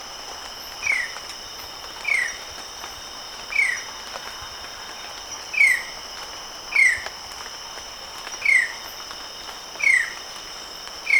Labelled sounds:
Hombron's Kingfisher (Actenoides hombroni)
- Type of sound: call
- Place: Mount Kitanglad, Mindanao, Philippines
- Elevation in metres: 1270
- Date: 2014-03-24 16:30